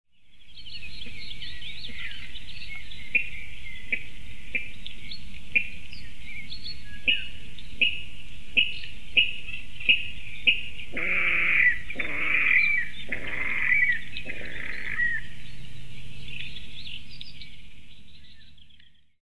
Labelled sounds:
Water Rail (Rallus aquaticus)
- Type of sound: call, song
- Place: Engures ezers, Latvia
- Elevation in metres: 0
- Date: 2017-05-31 15:49
- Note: Recorded from webcam Bittern (Lielais dumpis), Lake Engure, Latvia